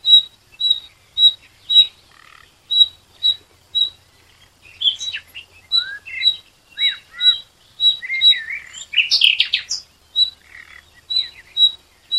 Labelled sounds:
Common Nightingale (Luscinia megarhynchos)
- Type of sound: call